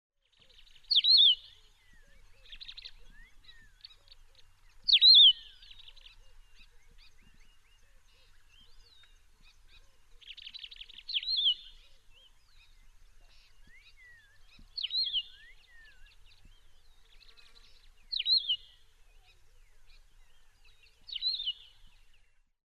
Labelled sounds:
Rufous-naped Lark (Mirafra africana)
- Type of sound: song
- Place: Queen Elizabeth National Park, Uganda
- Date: 2022-06-24 17:00